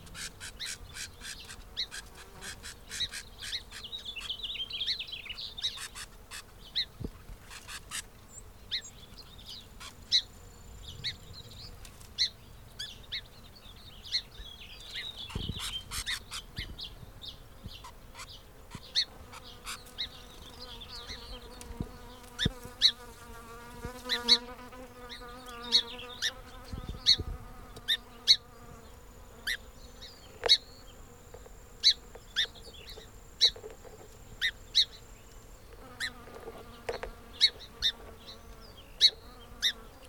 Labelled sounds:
Song Sparrow (Melospiza melodia)
- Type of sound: call